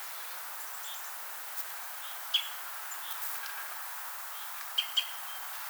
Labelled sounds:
Winter Wren (Troglodytes hiemalis)
- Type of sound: call
- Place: George Washington NF, Westcott Access, Page County, Virginia, United States
- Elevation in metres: 260
- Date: 2024-01-22 13:18